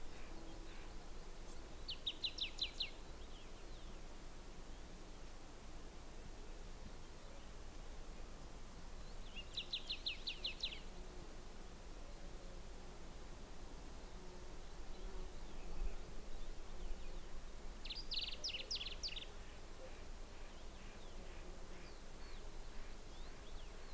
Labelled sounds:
Dusky Warbler (Phylloscopus fuscatus)
- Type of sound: song